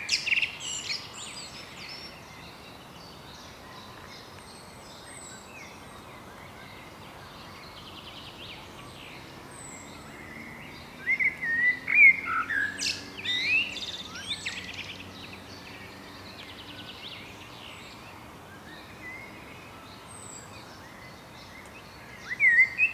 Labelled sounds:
Common Blackbird (Turdus merula)
- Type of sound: song